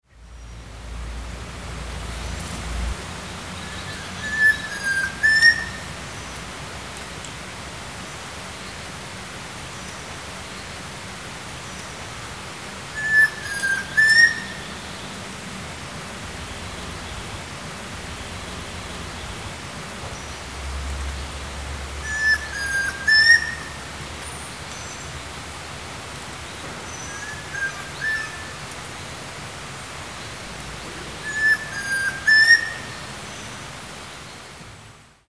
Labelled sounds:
Chestnut-crowned Antpitta (Grallaria ruficapilla)
- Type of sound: song
- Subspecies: ruficapilla
- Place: Reserva Natural El Cedro, Pitalito, Huila, Colombia
- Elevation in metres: 2300
- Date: 2017-06-11 11:00